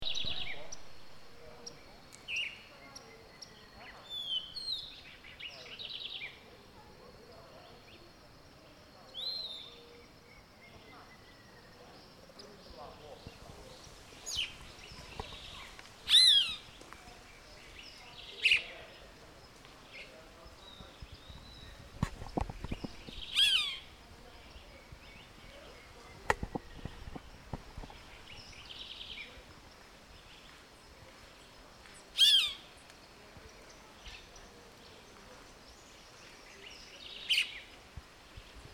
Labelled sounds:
Variable Oriole (Icterus pyrrhopterus)
- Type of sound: song
- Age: adult
- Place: Poço Preto trail, Iguaçu NP, Parana state, Brazil
- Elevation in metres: 220
- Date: 2020-10-17 08:16